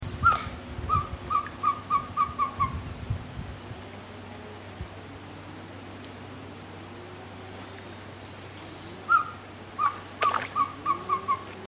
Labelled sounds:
Blackish-grey Antshrike (Thamnophilus nigrocinereus)
- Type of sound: song
- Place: Ilha Anavilhanas, west of Manaus, Brazil
- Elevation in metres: 6
- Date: 2005-09-26 10:00